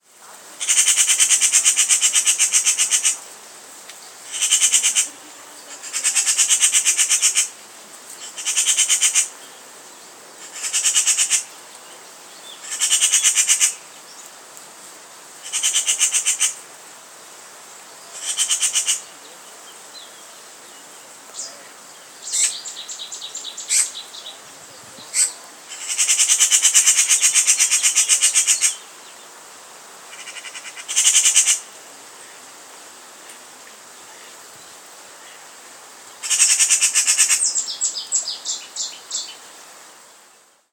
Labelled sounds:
Eurasian Magpie (Pica pica)
- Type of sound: call
- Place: Eliporto (near San Salvatore), Città Metropolitana di Genova, Liguria, Italy
- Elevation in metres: 10
- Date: 2021-03-06 11:39